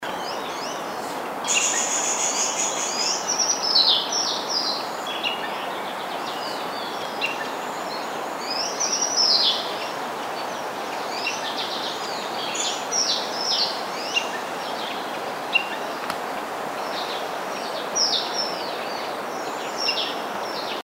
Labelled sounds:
Whiskered Yuhina (Yuhina flavicollis)
- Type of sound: call
- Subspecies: flavicollis
- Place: Wangdue Valley, Bhutan
- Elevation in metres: 1800
- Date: 2012-11-08 13:00
- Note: A large group moving through open forest next to the road with a group of Sibias